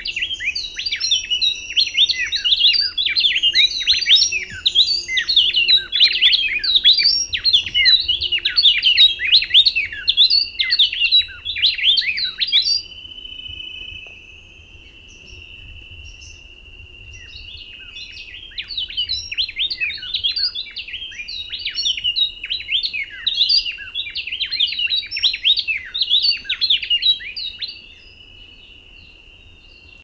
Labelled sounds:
Hermit Wood Wren (Henicorhina anachoreta)
- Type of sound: song